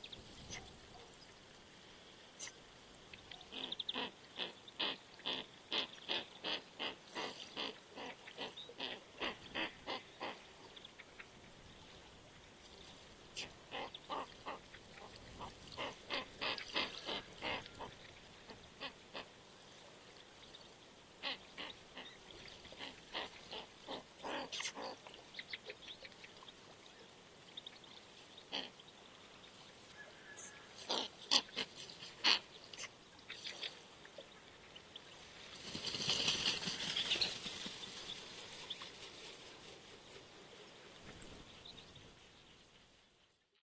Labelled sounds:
Northern Raven (Corvus corax)
- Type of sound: call